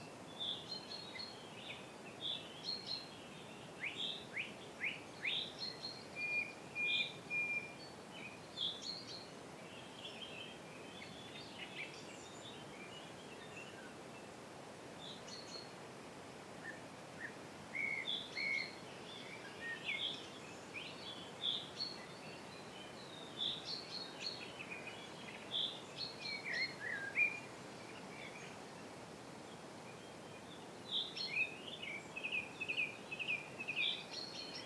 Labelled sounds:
Common Chaffinch (Fringilla coelebs)
- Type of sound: call